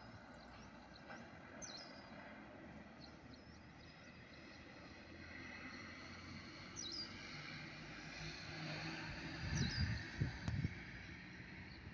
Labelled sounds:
Berthelot's Pipit (Anthus berthelotii)
- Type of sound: song